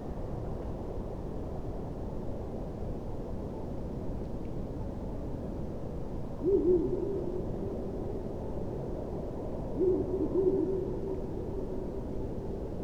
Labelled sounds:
Ural Owl (Strix uralensis)
- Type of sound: song